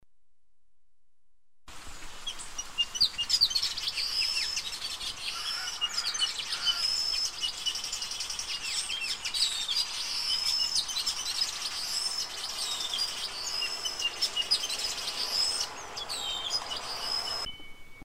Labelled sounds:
Village Weaver (Ploceus cucullatus)
- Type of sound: song
- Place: Oviedo, Dominican Republic
- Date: 2000-06-06 00:18